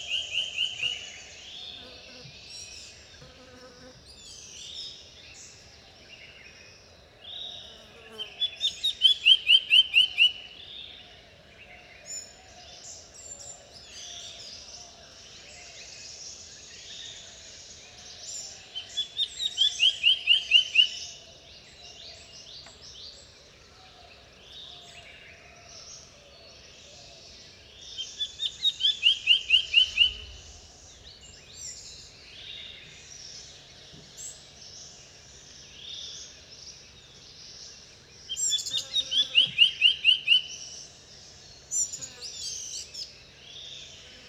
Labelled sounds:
Black-headed Cuckooshrike (Lalage melanoptera)